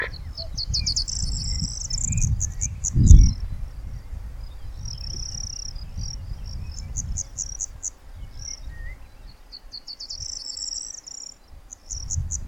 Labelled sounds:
Corn Bunting (Emberiza calandra)
- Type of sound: song
- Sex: male
- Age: adult
- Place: Municipality of Gadzin Han (near Grkinja), Nišavski okrug, Serbia
- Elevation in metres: 340
- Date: 2018-05-12 08:00